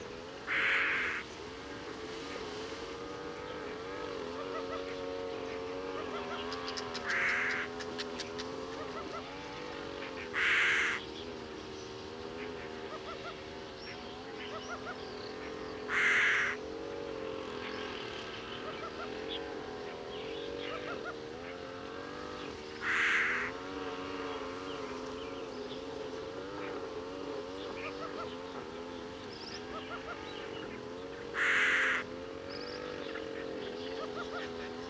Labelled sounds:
Eurasian Hoopoe (Upupa epops)
- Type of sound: call